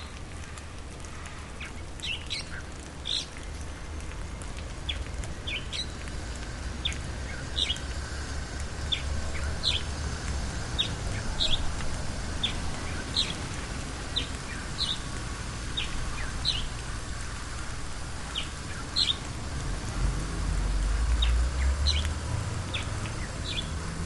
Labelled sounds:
San Cristobal Mockingbird (Mimus melanotis)
- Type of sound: song